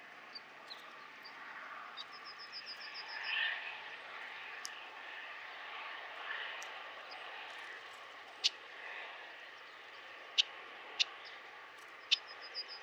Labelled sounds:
Booted Warbler (Iduna caligata)
- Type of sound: call